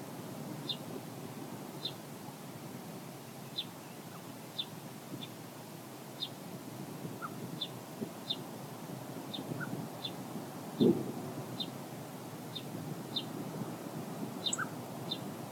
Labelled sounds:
Eurasian Tree Sparrow (Passer montanus)
- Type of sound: call